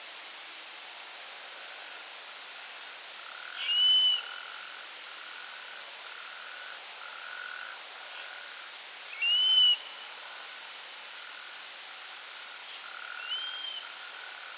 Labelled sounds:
Eurasian Stone-curlew (Burhinus oedicnemus)